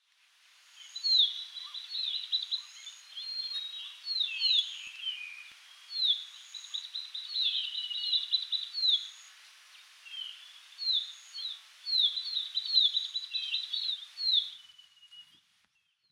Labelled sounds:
Short-billed Minivet (Pericrocotus brevirostris)
- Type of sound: call
- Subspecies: anthoides
- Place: Phou Sam Soum, Xiangkhouang, Laos
- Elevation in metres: 2300
- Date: 2023-02-13 16:00
- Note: Pair; not sure whether both ind. or only the male was vocalising. Possibly also White-tailed Nuthatch in background